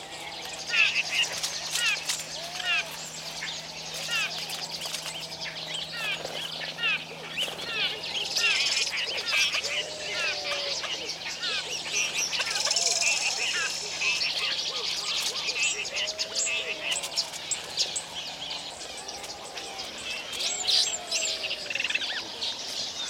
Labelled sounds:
Southern Fiscal (Lanius collaris)
- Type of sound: call